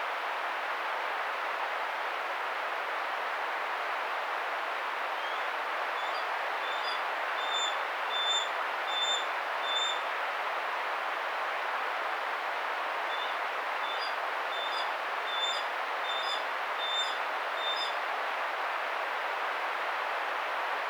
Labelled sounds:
Harris's Hawk (Parabuteo unicinctus)